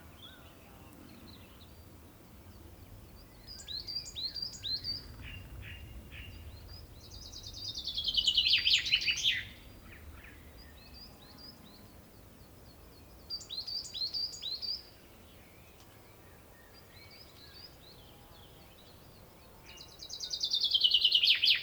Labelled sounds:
Common Chaffinch (Fringilla coelebs)
- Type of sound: song